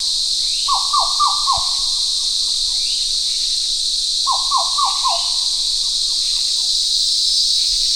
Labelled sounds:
Madagascar Cuckoo (Cuculus rochii)
- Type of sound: song
- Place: Antanatsimanaja, Antsiranana Rural, Antsiranana Province, Madagascar
- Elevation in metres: 120
- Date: 2020-12-10 09:50